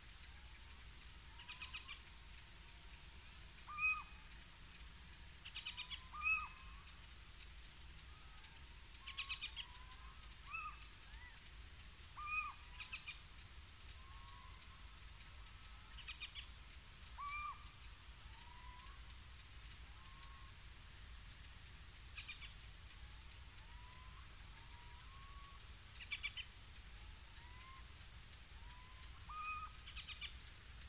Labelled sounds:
Little Owl (Athene noctua)